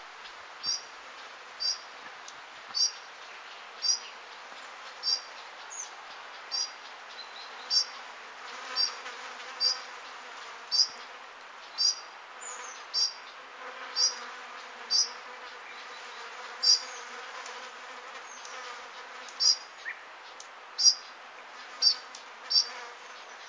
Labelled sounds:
Semicollared Flycatcher (Ficedula semitorquata)
- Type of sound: alarm call
- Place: Vorotan, Syunik, Armenia
- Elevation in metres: 1400
- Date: 2015-08-19 07:00